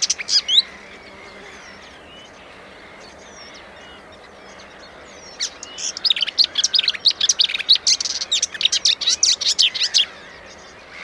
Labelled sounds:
Marsh Warbler (Acrocephalus palustris)
- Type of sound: song